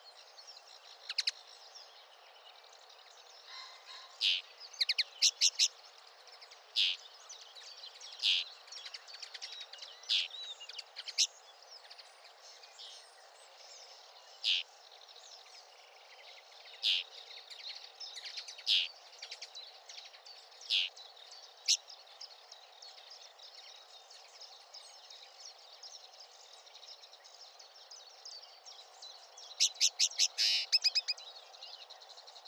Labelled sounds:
Common Linnet (Linaria cannabina)
- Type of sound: call, song
- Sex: male
- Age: adult
- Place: Réserve de Saint Samson (near Saint-Samson), Calvados, Normandie, France
- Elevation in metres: 0
- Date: 2024-04-08 09:47